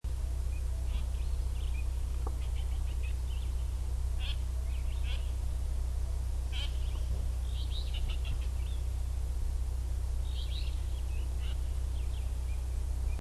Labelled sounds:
Green-winged Teal (Anas carolinensis)
- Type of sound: call
- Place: Wood Buffalo (near Fort McMurray), Division No. 16, Alberta, Canada
- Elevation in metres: 260
- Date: 2014-06-07 05:00
- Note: Harsh call throughout the recording